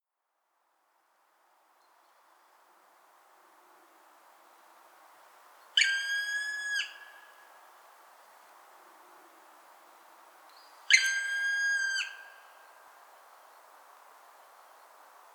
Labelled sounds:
Black Woodpecker (Dryocopus martius)
- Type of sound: call, song
- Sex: female
- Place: Ugchelen, Apeldoorn, Gelderland, Netherlands
- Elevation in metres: 70
- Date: 2022-04-08 13:22
- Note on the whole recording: klieeeeh-call